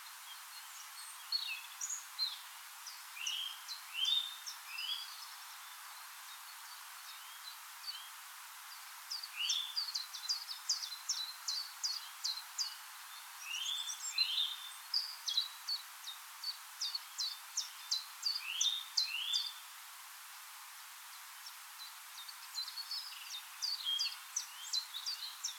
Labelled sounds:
European Robin (Erithacus rubecula)
- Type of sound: song